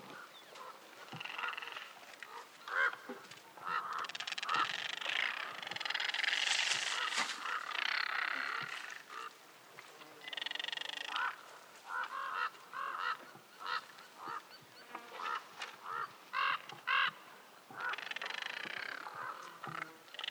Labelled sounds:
Crested Caracara (Caracara plancus)
- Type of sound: call